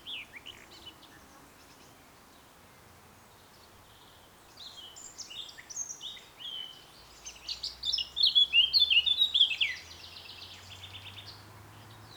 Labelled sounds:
Eurasian Blackcap (Sylvia atricapilla)